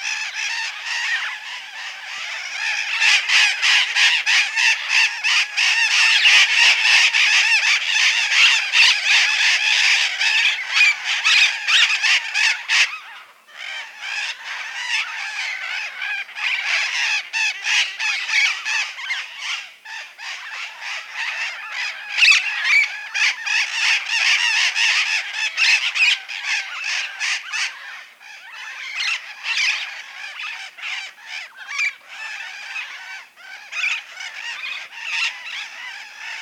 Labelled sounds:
Slender-billed Parakeet (Enicognathus leptorhynchus)